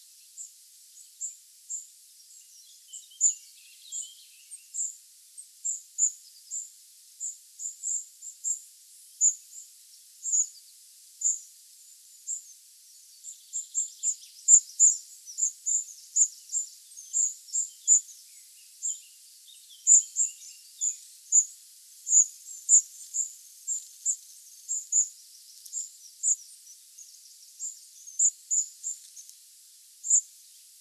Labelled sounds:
Eurasian Wren (Troglodytes troglodytes)
- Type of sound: begging call